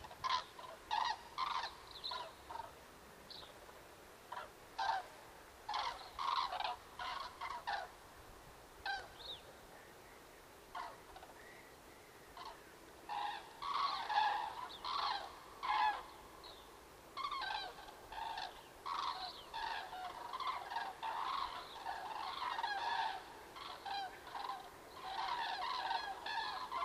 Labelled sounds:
Common Crane (Grus grus)
- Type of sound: call